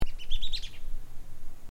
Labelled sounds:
Mouse-colored Tyrannulet (Phaeomyias murina)
- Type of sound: song
- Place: Santa Fé de Antioquia, Antioquia, Colombia
- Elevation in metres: 800
- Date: 2017-06-25 08:30
- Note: Same male as XC435942, but 7 minutes later